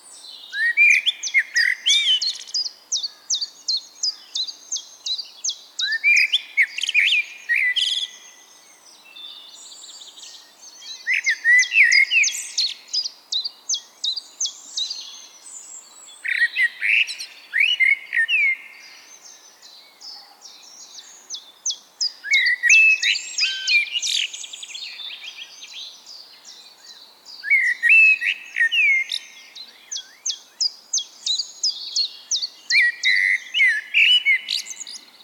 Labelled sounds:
Common Blackbird (Turdus merula)
- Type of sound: song